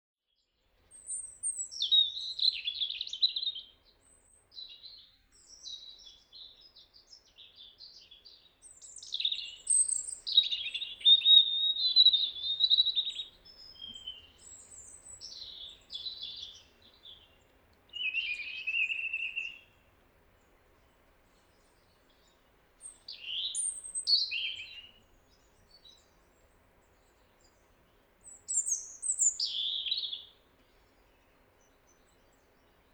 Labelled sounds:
European Robin (Erithacus rubecula)
- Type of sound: song
- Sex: male
- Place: Rotlia Stange, County of Hedmark, Norway
- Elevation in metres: 150
- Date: 2014-04-09 14:30